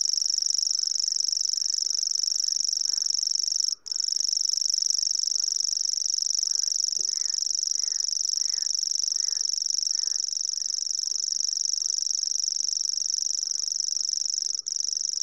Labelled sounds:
Common Grasshopper Warbler (Locustella naevia)
- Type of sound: song